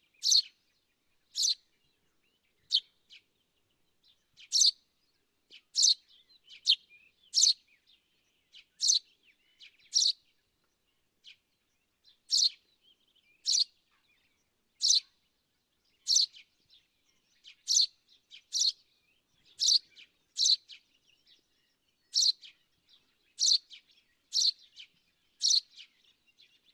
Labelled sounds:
Eurasian Tree Sparrow (Passer montanus)
- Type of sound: call